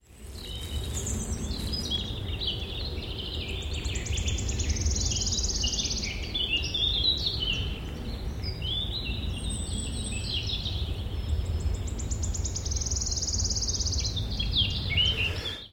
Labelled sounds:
Wood Warbler (Phylloscopus sibilatrix)
- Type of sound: song
- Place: Berlin, Berlin, Germany
- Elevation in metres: 70
- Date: 2013-06-02 00:00